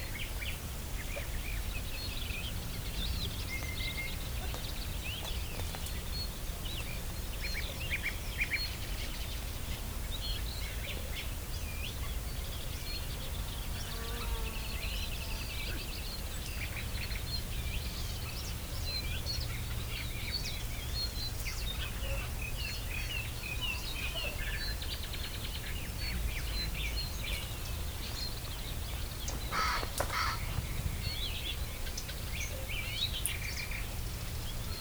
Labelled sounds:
Common Pheasant (Phasianus colchicus)
- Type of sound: song